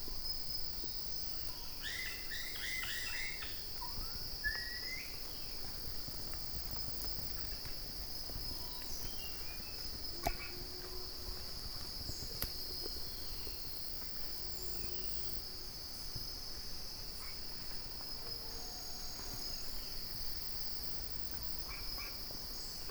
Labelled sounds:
Banggai Crow (Corvus unicolor)